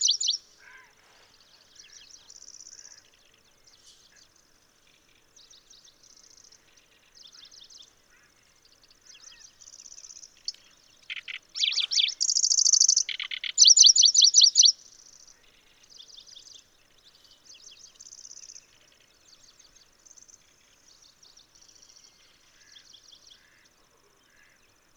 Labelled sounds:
Pallas's Grasshopper Warbler (Helopsaltes certhiola)
- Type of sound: song